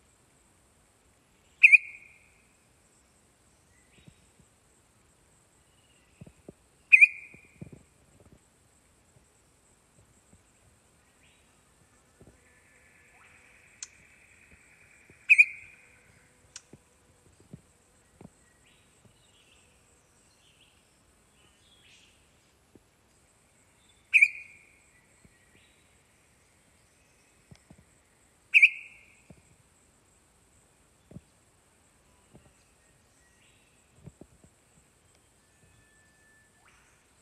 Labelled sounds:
Rufous Scrubbird (Atrichornis rufescens)